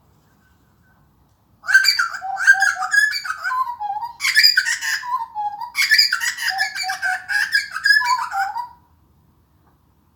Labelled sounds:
Grey Butcherbird (Cracticus torquatus)
- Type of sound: duet, song
- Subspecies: leucopterus
- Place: Aspley, Brisbane City, Queensland, Australia
- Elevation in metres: 30
- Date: 2021-04-12 07:36